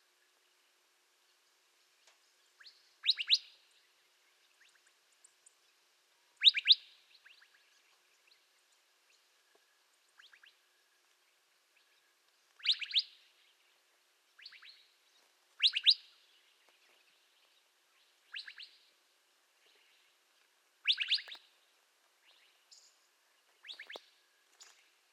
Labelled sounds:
Curve-billed Thrasher (Toxostoma curvirostre)
- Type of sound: dawn calling